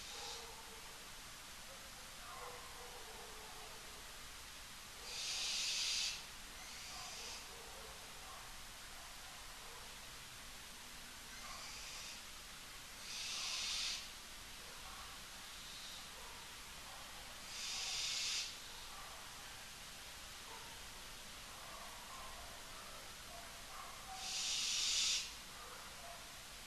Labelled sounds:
Western Barn Owl (Tyto alba)
- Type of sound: begging call